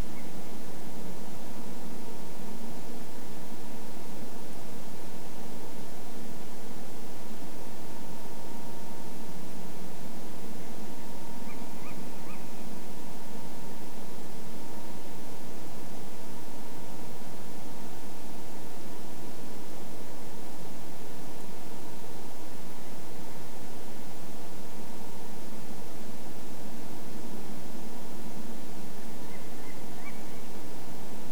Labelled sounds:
Little Owl (Athene noctua)
- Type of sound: call
- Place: Beaumont-lès-Valence, Drôme, Auvergne-Rhône-Alpes, France
- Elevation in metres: 150
- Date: 2020-04-10 02:48